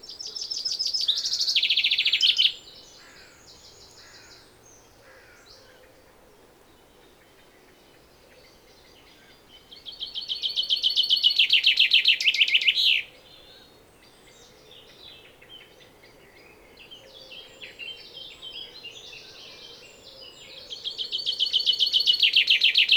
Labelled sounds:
Common Chaffinch (Fringilla coelebs)
- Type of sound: song